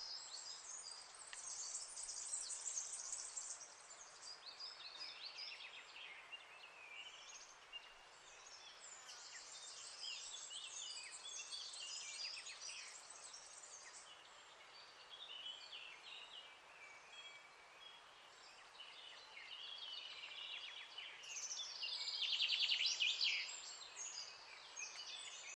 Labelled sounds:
Common Chaffinch (Fringilla coelebs)
- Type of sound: song